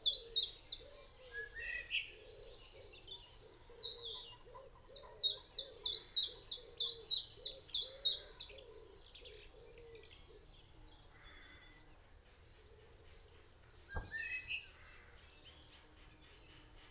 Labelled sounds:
Common Chiffchaff (Phylloscopus collybita)
- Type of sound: song